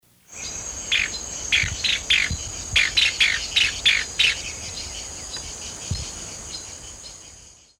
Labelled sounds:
Golden-winged Tody-Flycatcher (Poecilotriccus calopterus)
- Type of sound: call
- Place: Pastaza: Canelos, Ecuador
- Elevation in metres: 500
- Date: 1996-09-20 09:15